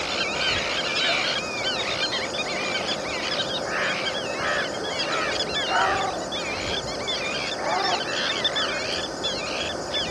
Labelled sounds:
River Tern (Sterna aurantia)
- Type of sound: call
- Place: Kavadi Pat, Pune, Maharashtra, India
- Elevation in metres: 550
- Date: 2011-01-19 10:46